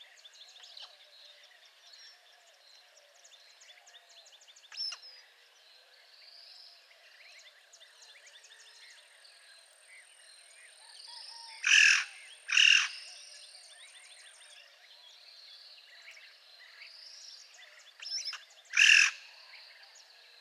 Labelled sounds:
Black-throated Magpie-Jay (Calocitta colliei)
- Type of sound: call